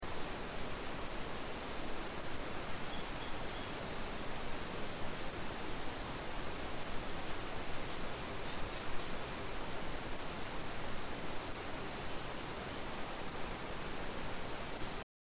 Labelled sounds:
Tacarcuna Bush Tanager (Chlorospingus tacarcunae)
- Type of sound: call
- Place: Cerro Chucanti, Darien Province, Panama
- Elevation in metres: 1400
- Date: 2008-02-27 09:00
- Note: Common and always observed in small groups of 4-6 birds at this site